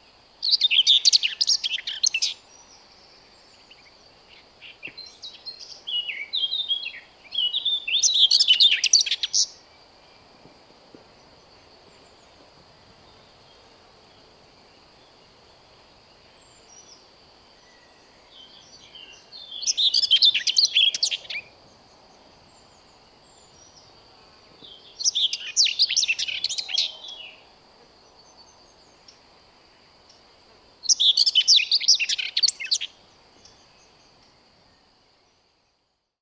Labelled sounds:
Common Whitethroat (Curruca communis)